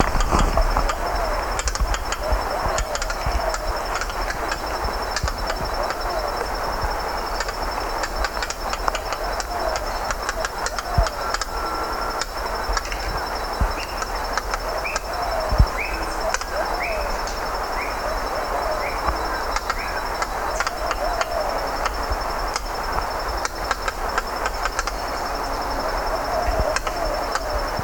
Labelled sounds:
Toucan Barbet (Semnornis ramphastinus)
- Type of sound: call
- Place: Tandayapa Valley, Pichincha, Ecuador
- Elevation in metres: 2200
- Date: 1996-11-23
- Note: This is a vocalization, not bill clattering